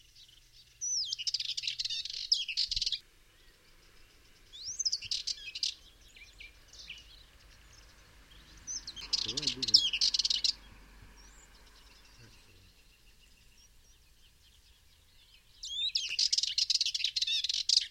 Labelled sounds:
Sardinian Warbler (Curruca melanocephala)
- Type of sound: song
- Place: Ille-sur-Têt, Pyrénées-Orientales, Occitanie, France
- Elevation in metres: 280
- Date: 2017-05-27 09:30